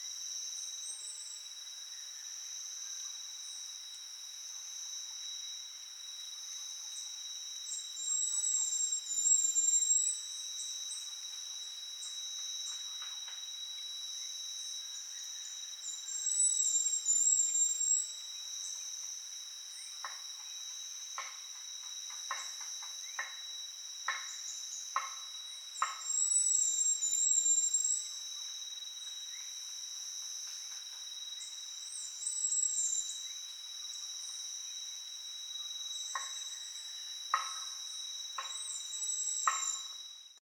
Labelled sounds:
Bicol Ground Warbler (Robsonius sorsogonensis)